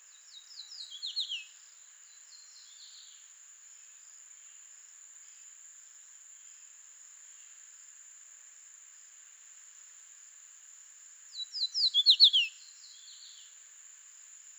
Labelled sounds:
Mangrove Warbler (Setophaga petechia)
- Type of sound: song
- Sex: male
- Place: Puerto Ceiba, Paraíso, Tabasco, Mexico
- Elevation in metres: 0
- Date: 2023-06-19 06:24